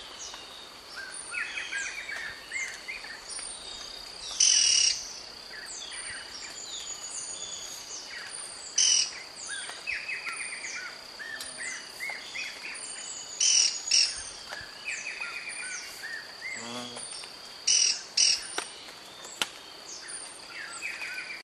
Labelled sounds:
Scale-crested Pygmy Tyrant (Lophotriccus pileatus)
- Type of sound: song